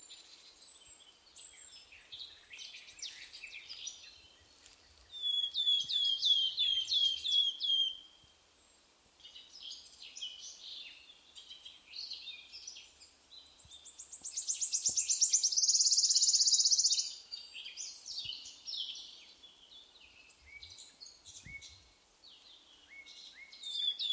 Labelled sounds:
Wood Warbler (Phylloscopus sibilatrix)
- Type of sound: song
- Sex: male
- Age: adult
- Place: Croisée du cerf (near Ligugé), Vienne, Nouvelle-Aquitaine, France
- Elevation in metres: 120
- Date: 2007-04-14 08:00
- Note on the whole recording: Bois de Givray